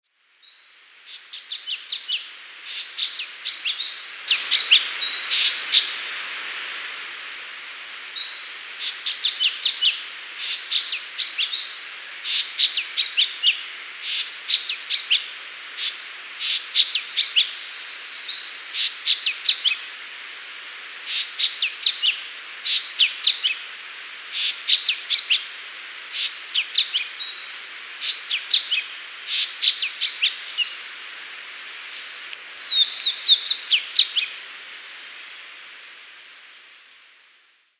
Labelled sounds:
Ashy Drongo (Dicrurus leucophaeus)
- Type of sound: song
- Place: Rimchu, Bhutan
- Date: 2002-04-10